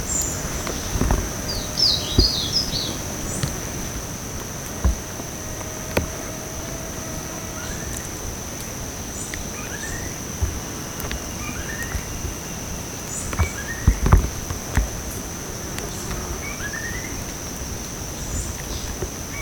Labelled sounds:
Blackish-blue Seedeater (Amaurospiza moesta)
- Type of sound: song
- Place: Parque Provincial Cruce Caballero, Misiones, Argentina
- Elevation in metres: 650
- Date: 2019-03-23 19:00